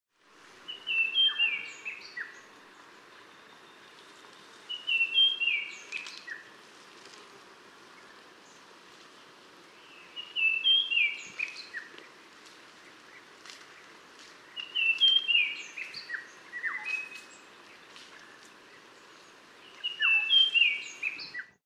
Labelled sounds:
Orange Ground Thrush (Geokichla gurneyi)
- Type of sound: song
- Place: Xumeni Forest, Kwazulu-Natal, South Africa
- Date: 2014-10-29 10:00